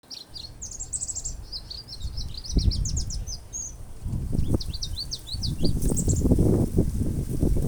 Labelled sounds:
Pallas's Leaf Warbler (Phylloscopus proregulus)
- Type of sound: song
- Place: 国权北路国秀路 (near Shanghai), Shang Hai Shi, China
- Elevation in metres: 0
- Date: 2022-03-23 13:24